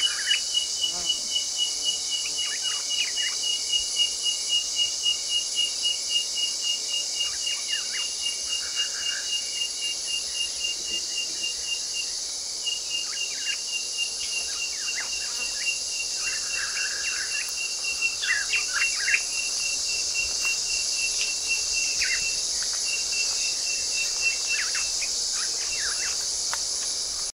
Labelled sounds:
Olive-green Camaroptera (Camaroptera chloronota)
- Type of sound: song